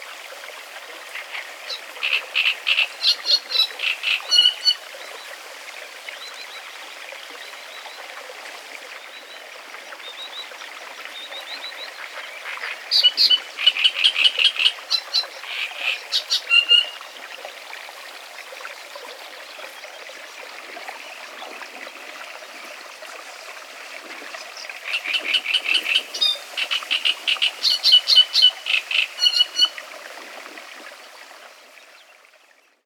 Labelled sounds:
Great Reed Warbler (Acrocephalus arundinaceus)
- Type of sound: song